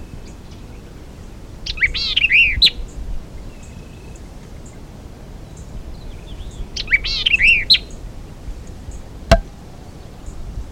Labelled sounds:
White-eyed Vireo (Vireo griseus)
- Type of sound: song